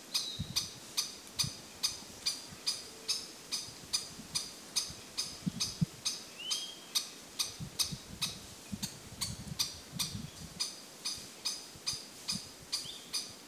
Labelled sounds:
Streaked Flycatcher (Myiodynastes maculatus)
- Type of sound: call